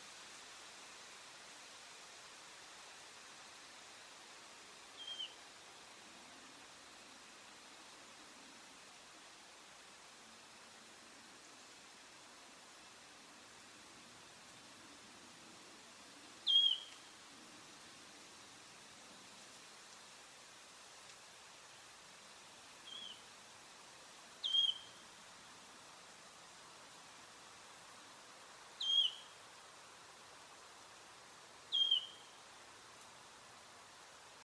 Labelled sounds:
Wood Warbler (Phylloscopus sibilatrix)
- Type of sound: call